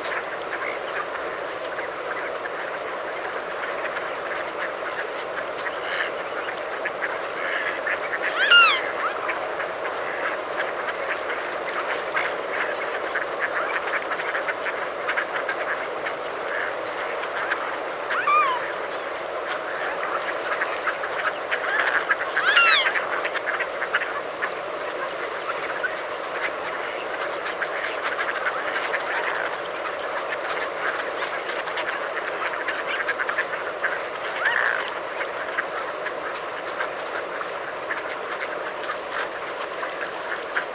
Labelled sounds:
Mute Swan (Cygnus olor)
- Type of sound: song